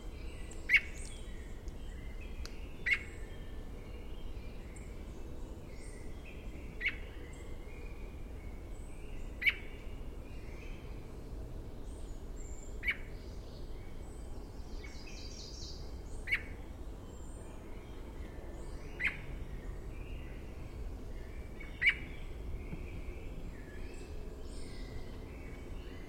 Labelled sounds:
White-throated Thrush (Turdus assimilis)
- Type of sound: call